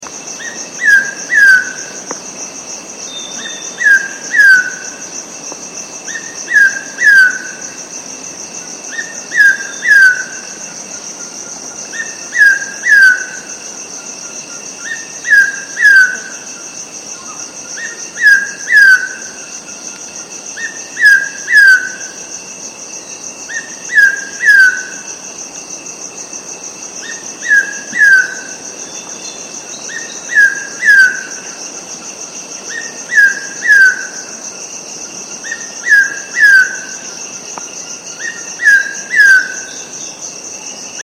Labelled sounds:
Olive Long-tailed Cuckoo (Cercococcyx olivinus)
- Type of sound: song
- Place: Atewa Range, Ghana
- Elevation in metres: 800
- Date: 2014-02-08 10:00